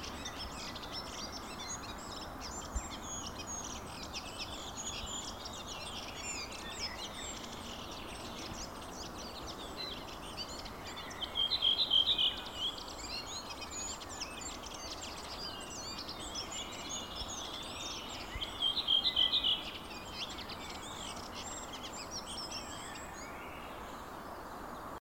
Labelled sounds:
Redwing (Turdus iliacus)
- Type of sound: song